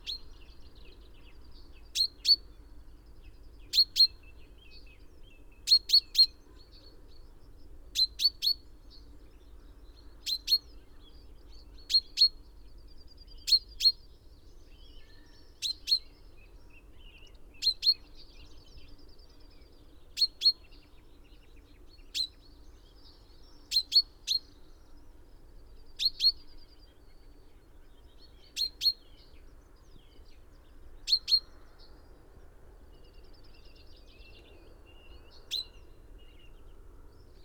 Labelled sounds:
Common Chaffinch (Fringilla coelebs)
- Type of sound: call